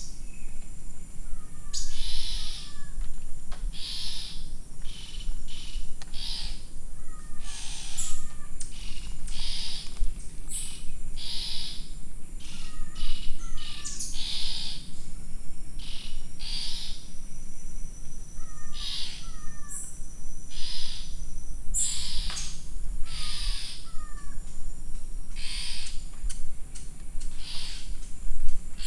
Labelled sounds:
Chestnut-backed Antbird (Poliocrania exsul)